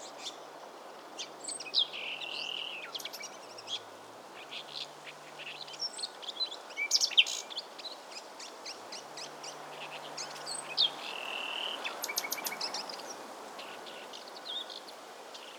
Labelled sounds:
Common Nightingale (Luscinia megarhynchos)
- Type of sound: song